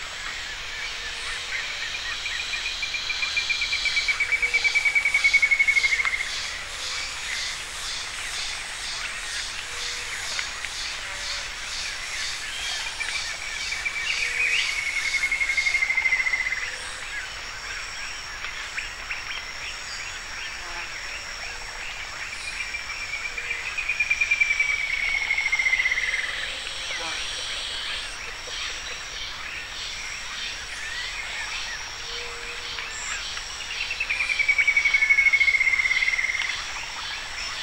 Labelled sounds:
Straight-billed Woodcreeper (Dendroplex picus)
- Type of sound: song
- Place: Boca de Macareo, Delta Amac, Venezuela
- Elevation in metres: 20
- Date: 2003-08-03 18:00
- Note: ID certainty 100%. (Archiv. tape 175 side B track 20 seq. A)